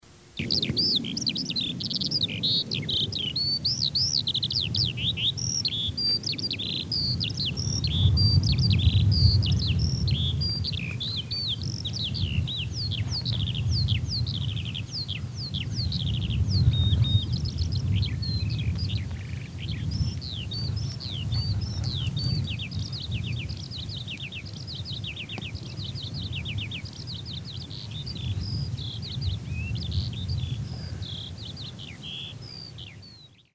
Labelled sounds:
Eurasian Skylark (Alauda arvensis)
- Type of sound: song
- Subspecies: arvensis
- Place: Kundby Mose, Denmark
- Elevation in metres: 2
- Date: 1983-03-26
- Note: Tape ref. A_234-244